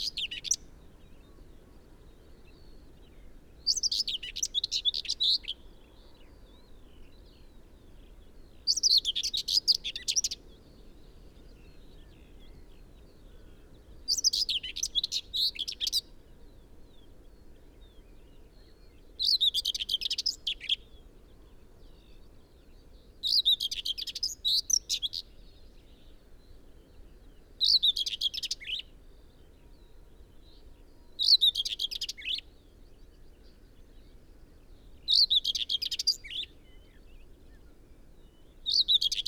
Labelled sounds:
Common Whitethroat (Curruca communis)
- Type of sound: song